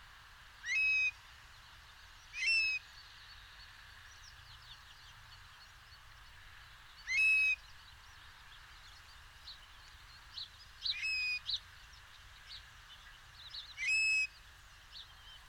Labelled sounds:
Eurasian Stone-curlew (Burhinus oedicnemus)